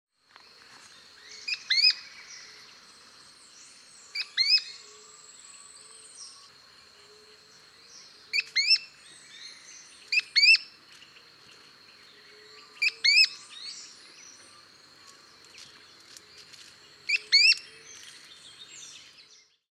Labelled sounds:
Azara's Spinetail (Synallaxis azarae)
- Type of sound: song
- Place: Calilegua NP, Jujuy, Argentina
- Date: 2013-10-20 07:00